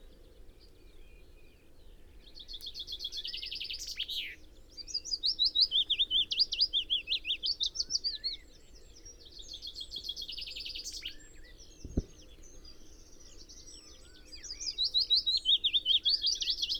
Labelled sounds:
Willow Warbler (Phylloscopus trochilus)
- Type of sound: song